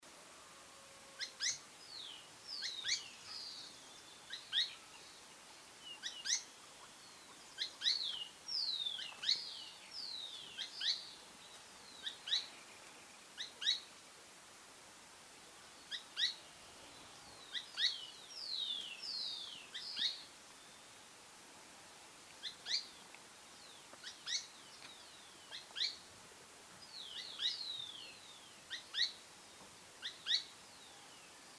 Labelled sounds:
Azara's Spinetail (Synallaxis azarae)
- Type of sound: song
- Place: Reserva Natural Encanto Andino, El Encano, Pasto, Colombia
- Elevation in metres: 2900
- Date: 2014-05-17 06:30
- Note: Bosque secundario en regeneración, Reserva Natural Encanto Andino, El Encano, Pasto